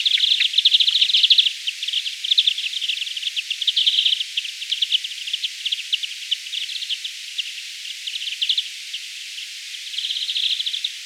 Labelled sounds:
European Greenfinch (Chloris chloris)
- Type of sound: call, flight call
- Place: Malzéville, Meurthe-et-Moselle, Grand Est, France
- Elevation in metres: 380
- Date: 2017-01-15 09:00